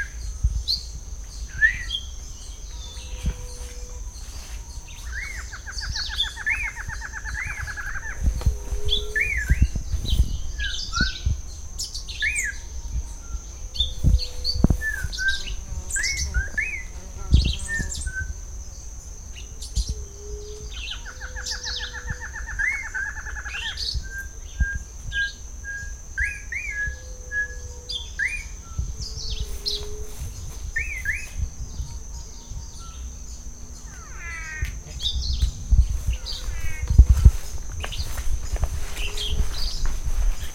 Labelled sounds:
Long-tailed Manakin (Chiroxiphia linearis)
- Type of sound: song